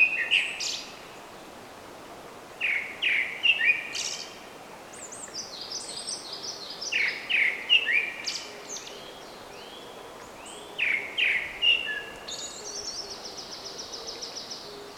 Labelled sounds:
Grey-backed Thrush (Turdus hortulorum)
- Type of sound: song